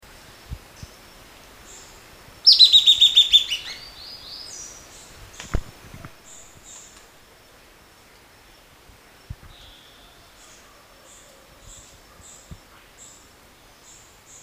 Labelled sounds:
Scaled Woodcreeper (Lepidocolaptes squamatus)
- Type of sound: call
- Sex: female
- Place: Reserva Feliciano Miguel Abdala, Brazil
- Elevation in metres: 400
- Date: 2015-08-11 09:00